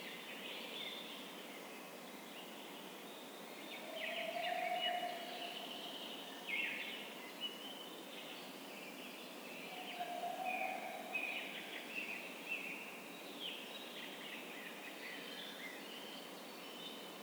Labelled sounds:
Tawny Owl (Strix aluco)